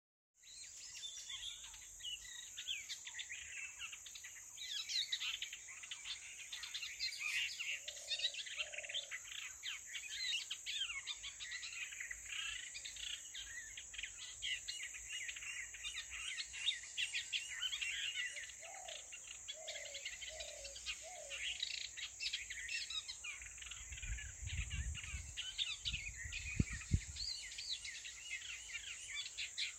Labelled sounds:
Thick-billed Warbler (Arundinax aedon)
- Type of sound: aberrant, call
- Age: adult
- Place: Gelephu, Bhutan
- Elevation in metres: 221
- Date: 2020-04-30 07:30